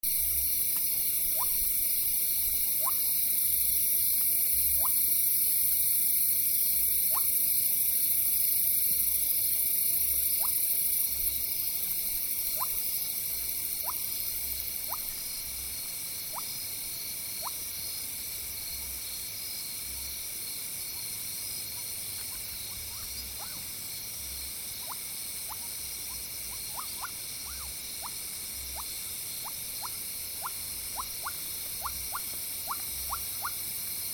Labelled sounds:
Pauraque (Nyctidromus albicollis)
- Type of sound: call
- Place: Mediterráneo (Anserma, Caldas), Colombia
- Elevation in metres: 1010
- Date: 2013-03-16 22:08